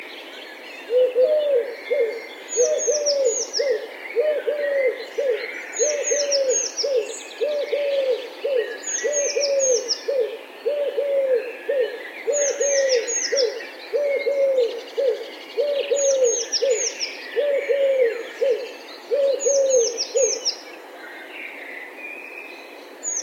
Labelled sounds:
Eurasian Collared Dove (Streptopelia decaocto)
- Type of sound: song
- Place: Bern BE, Switzerland
- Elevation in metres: 550
- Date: 2014-04-16 06:30